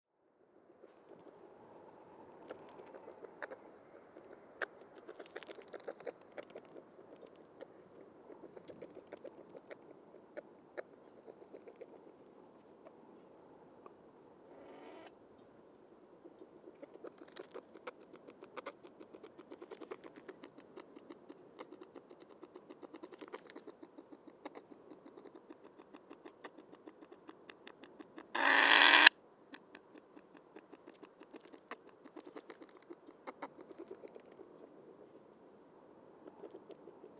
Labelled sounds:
Grey Partridge (Perdix perdix)
- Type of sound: song
- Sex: male
- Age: adult
- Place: Ottenby, Mörbylånga Municipality, Kalmar län, Sweden
- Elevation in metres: 10
- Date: 2020-05-10 21:42